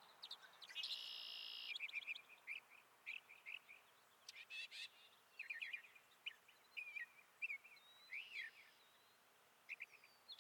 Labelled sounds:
Northern Mockingbird (Mimus polyglottos)
- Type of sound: song